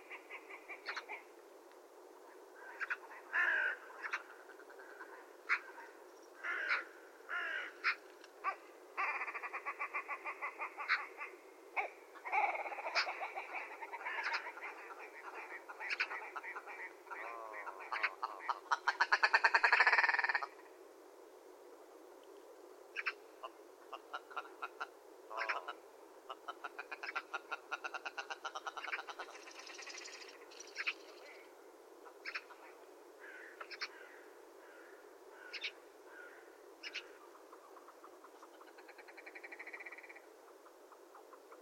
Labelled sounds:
Willow Ptarmigan (Lagopus lagopus)
- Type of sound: call